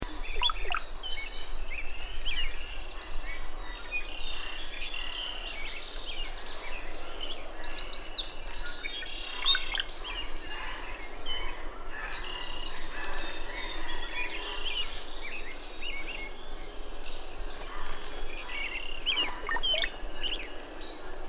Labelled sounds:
Brown-headed Cowbird (Molothrus ater)
- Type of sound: km south of Fishing Lake, SK call, song
- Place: Canada
- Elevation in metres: 3
- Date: 2013-05-19 08:03